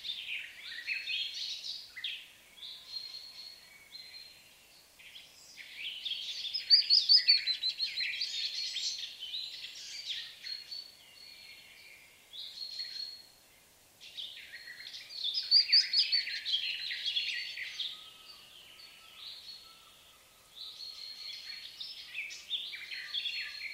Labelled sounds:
Willow Warbler (Phylloscopus trochilus)